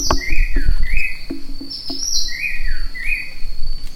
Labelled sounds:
White-breasted Wood Wren (Henicorhina leucosticta)
- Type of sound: song
- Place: Sabanalarga, Antioquia, Colombia
- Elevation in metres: 1000
- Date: 2017-06-15 06:30
- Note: Probably same individual as XC380317